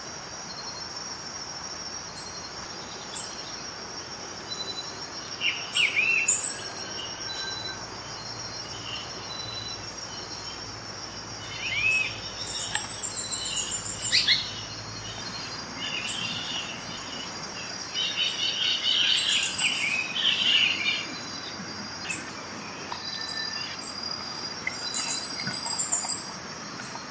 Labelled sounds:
Grey-headed Tanager (Eucometis penicillata)
- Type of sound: song
- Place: Bonito, Mato Grosso do Sul State, Brazil
- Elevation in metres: 500
- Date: 2019-03-02 7:23